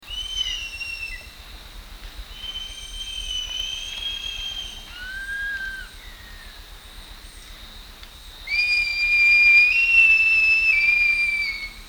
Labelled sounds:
Great Black Hawk (Buteogallus urubitinga)
- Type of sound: call
- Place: Cristalino Jungle Lodge, MT, Brazil
- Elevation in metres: 240
- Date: 2004-05-02
- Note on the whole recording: Previously published on AVoCet as AV10076. Certainty: 100%. ID determined by: seen. Age: (determined by plumage). GPS: Google Earth